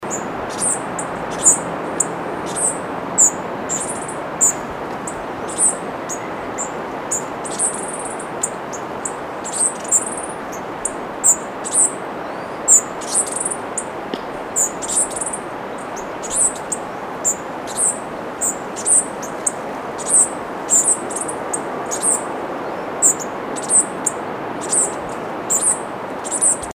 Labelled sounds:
Parodi's Hemispingus (Kleinothraupis parodii)
- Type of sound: contact call (ad feeding juv)
- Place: Abra Malaga, Peru
- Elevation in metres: 3500
- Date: 2008-12-04 12:00